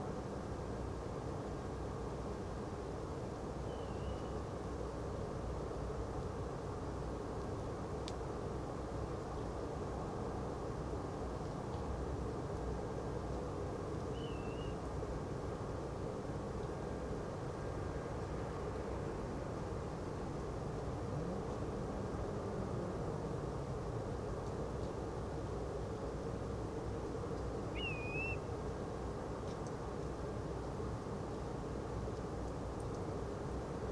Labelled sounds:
Grey Plover (Pluvialis squatarola)
- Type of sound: nocturnal flight call
- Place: Ireland (near Cork), Cork City, County Cork, Ireland
- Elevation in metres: 30
- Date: 2020-10-14 02:00
- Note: 1st garden record, dodotronic lsp1